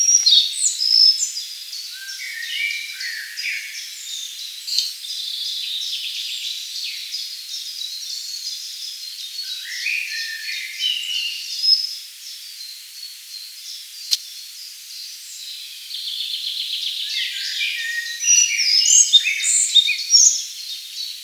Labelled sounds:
Collared Flycatcher (Ficedula albicollis)
- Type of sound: bill snapping, song
- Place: Zommange, Moselle, Grand Est, France
- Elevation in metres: 240
- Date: 2017-06-04 17:00